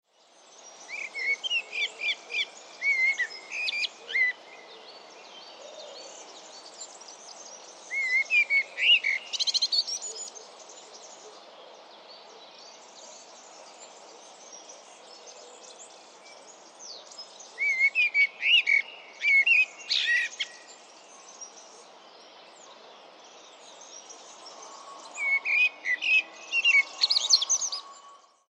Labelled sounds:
Common Blackbird (Turdus merula)
- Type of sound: song
- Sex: male
- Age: adult
- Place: As Raposeiras, San Cristobo de Lema, Carballo, Galicia, Spain
- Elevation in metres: 20
- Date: 2022-05-16 09:30